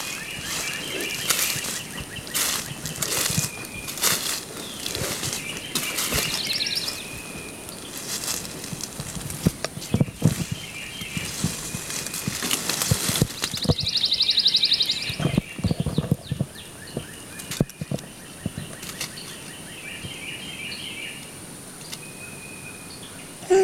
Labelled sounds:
Pine Warbler (Setophaga pinus)
- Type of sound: song